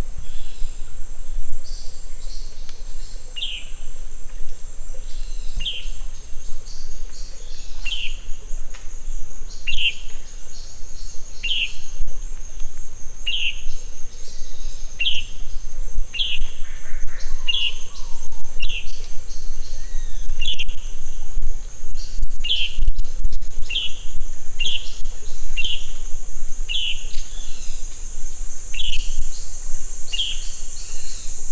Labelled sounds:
White-breasted Wood Wren (Henicorhina leucosticta)
- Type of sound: song